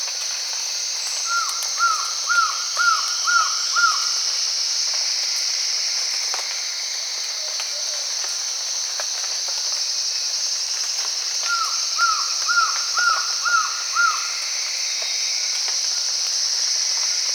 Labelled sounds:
Black-throated Trogon (Trogon rufus)
- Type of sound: song
- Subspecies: sulphureus
- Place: Sani Lodge, Sucumbíos, Ecuador
- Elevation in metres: 240
- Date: 2019-06-05 07:00